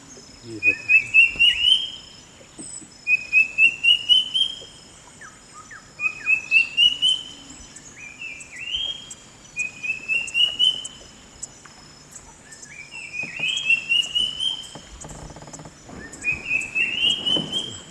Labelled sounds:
Square-tailed Drongo-Cuckoo (Surniculus lugubris)
- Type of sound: song
- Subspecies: brachyurus
- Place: Menanggol tributary, Lower Kinabatangan River, Sabah, Borneo, Malaysia
- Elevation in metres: 20
- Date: 2018-02-21 10:00